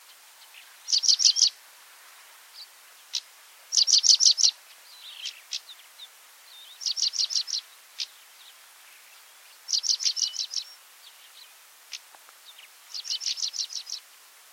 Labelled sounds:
African Pipit (Anthus cinnamomeus)
- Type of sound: song
- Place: Karoo Gariep Nature Reserve, Hanover, Northern Cape, South Africa
- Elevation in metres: 1300
- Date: 2020-10-16 07:27
- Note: Displaying bird flying overhead